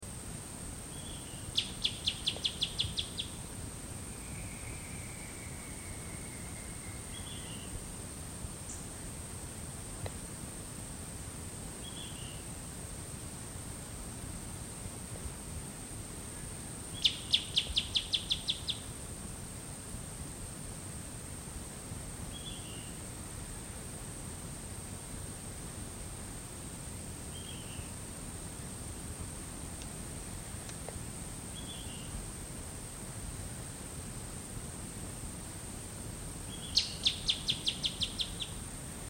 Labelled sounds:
Chestnut-rumped Woodcreeper (Xiphorhynchus pardalotus)
- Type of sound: song
- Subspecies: caurensis
- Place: Rio Grande, Sierra de Imataca, Bolivar, Venezuela
- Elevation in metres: 290
- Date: 1984-04-05